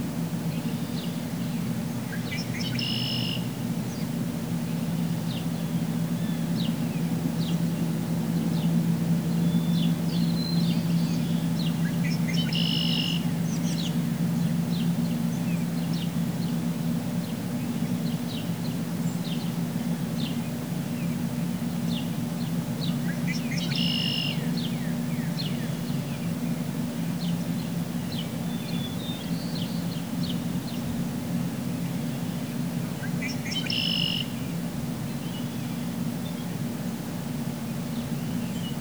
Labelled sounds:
Red-winged Blackbird (Agelaius phoeniceus)
- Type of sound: call, song
- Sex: male
- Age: adult
- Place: Rue Lafontaine, Laval, Québec, Canada
- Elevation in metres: 30
- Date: 2023-05-13 06:30
- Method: in the hand
- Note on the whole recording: Unmodified record. In the suburbs, small courtyard behind my house with bird feeders, several shrubs, cedar hedge and mature tree at my neighbors' house